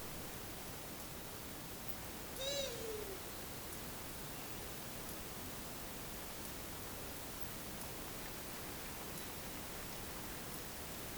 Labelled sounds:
Long-eared Owl (Asio otus)
- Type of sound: song
- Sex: female
- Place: Chavenay, Yvelines, Île-de-France, France
- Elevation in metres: 80
- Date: 2020-04-06 03:00